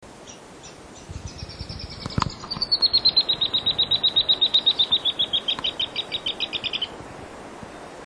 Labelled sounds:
Creamy-crested Spinetail (Cranioleuca albicapilla)
- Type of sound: song
- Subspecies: albigula
- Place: Manthanay, near Yanahuara, Cuzco, Peru
- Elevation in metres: 4190
- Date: 2006-04-20 11:00